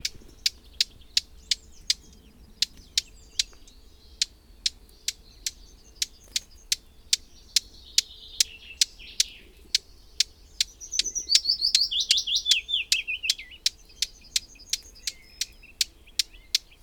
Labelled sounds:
Lesser Whitethroat (Curruca curruca)
- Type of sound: call
- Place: Ryedale District (near West Lutton), North Yorkshire, England, United Kingdom
- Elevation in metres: 100
- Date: 2016-06-13 07:55